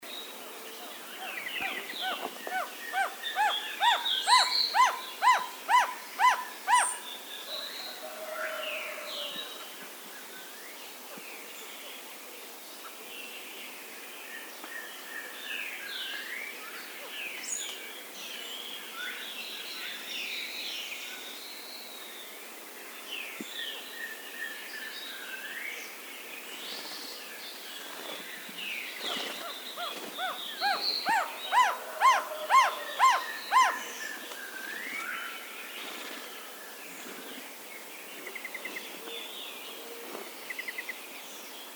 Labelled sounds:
Ecuadorian Trogon (Trogon mesurus)
- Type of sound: song
- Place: Jorupe reserve, east of Macará, Loja, Ecuador
- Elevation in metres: 650
- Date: 2003-01-26 10:00